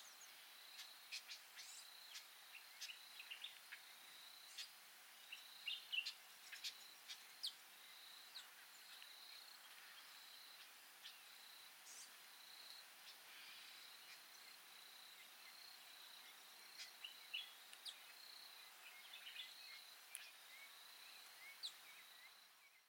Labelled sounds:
Orange Weaver (Ploceus aurantius)
- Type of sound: call